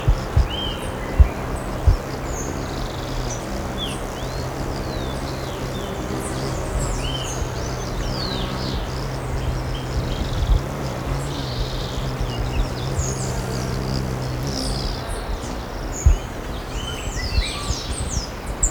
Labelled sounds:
White-bellied Woodstar (Chaetocercus mulsant)
- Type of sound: wing noise
- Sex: male
- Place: Ukuku Rural Lodge, Juntas, Ibague, Tolima, Colombia @ (4.5585, -75.3275), Colombia
- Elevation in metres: 1900
- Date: 2020-07-08 06:30